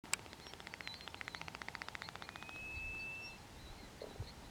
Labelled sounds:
Eastern Clapper Lark (Mirafra fasciolata)
- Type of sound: song
- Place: Golden Gate Highlands National Park, Free State, South Africa
- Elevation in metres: 1700
- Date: 2018-01-05 07:30
- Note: The typical display flight of this species - audible wing claps as the bird ascends to one or two meters above the ground, followed by an ascending whistle as it descends to the ground with wings held up in a stylised position